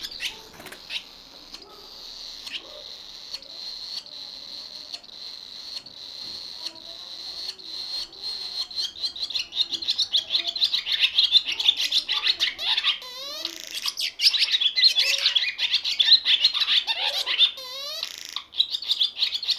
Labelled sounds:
Barn Swallow (Hirundo rustica)
- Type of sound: song